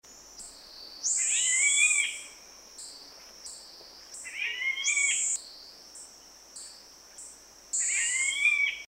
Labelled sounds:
Maroon Oriole (Oriolus traillii)
- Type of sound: call
- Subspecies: traillii
- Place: Kori La, Mongar, Bhutan
- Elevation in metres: 2000
- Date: 2012-11-19 12:30
- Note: Filtered for bug noise with some of it cut out. After playback of XC115238